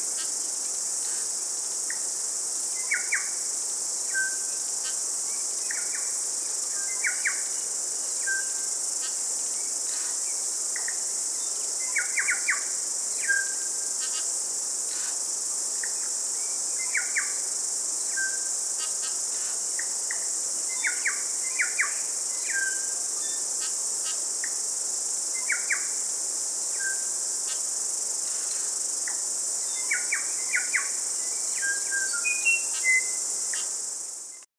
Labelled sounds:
New Zealand Bellbird (Anthornis melanura)
- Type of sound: song